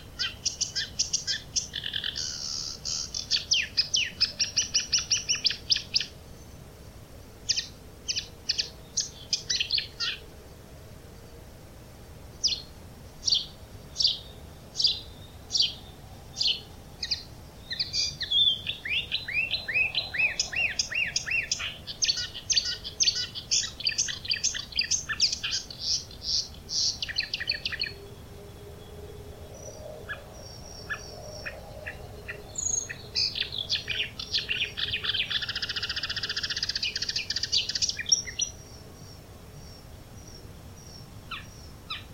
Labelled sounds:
Marsh Warbler (Acrocephalus palustris)
- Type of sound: song